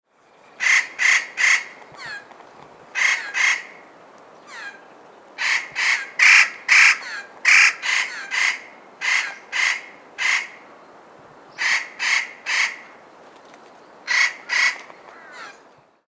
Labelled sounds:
Spotted Nutcracker (Nucifraga caryocatactes)
- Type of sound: call
- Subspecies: macella
- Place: Lower Yadong, Rikaze Shi, Xizang Zizhiqu, China
- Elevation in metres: 3200
- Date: 2020-10-13 9:00